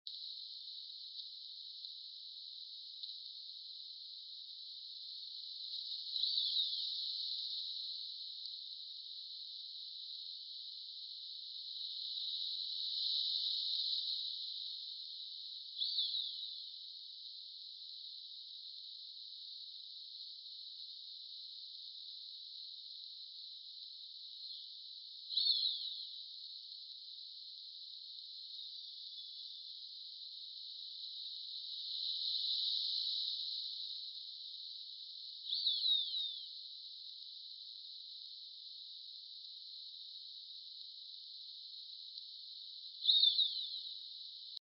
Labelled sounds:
Roadside Hawk (Rupornis magnirostris)
- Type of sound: song
- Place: Carretera Panamericana Km 13, Ilopango, San Salvador, El Salvador
- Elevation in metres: 650
- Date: 2013-07-17 11:30